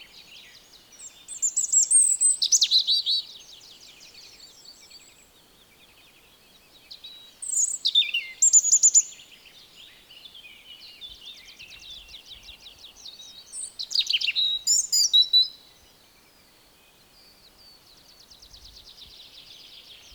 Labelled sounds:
European Robin (Erithacus rubecula)
- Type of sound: song